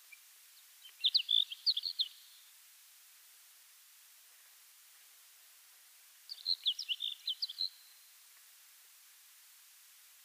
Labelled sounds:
Bell's Sparrow (Artemisiospiza belli)